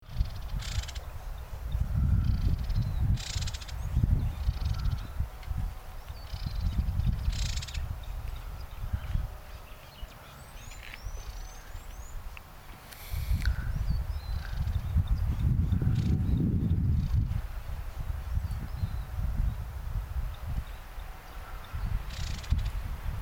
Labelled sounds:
White-browed Scrub Robin (Cercotrichas leucophrys)
- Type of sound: call
- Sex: male
- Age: adult
- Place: Polokwane NR ringsite, Polokwane, Limpopo, South Africa
- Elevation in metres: 1300
- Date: 2020-03-07 04:30